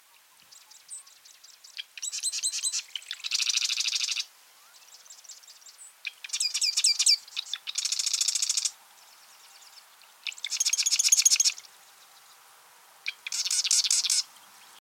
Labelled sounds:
Marsh Wren (Cistothorus palustris)
- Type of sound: song
- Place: Saguache, Saguache County, Colorado, United States
- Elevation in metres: 2300
- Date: 2018-04-16 14:38